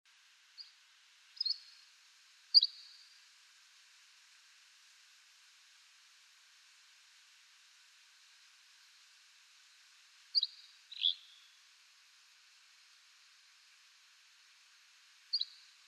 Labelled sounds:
American Dusky Flycatcher (Empidonax oberholseri)
- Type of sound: dawn song, song
- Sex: male
- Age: adult
- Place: Kingston Canyon, Toiyabe Range, Nevada, United States
- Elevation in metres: 2100
- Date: 2018-06-06 05:47
- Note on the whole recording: from the top of a dead 10-12m aspen tree, at sunrise; flew down at end; interval altered at 0:18, when it came back up on a 12 m dead aspen